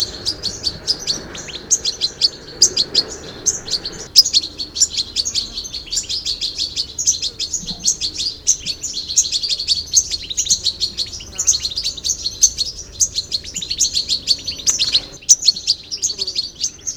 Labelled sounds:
European Goldfinch (Carduelis carduelis)
- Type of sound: begging call
- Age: juvenile
- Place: Cala Moresca, Monte Argentario, Grosseto, Italy
- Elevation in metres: 150
- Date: 2010-07-20 07:30
- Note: three recently fledged youngs perched on a tree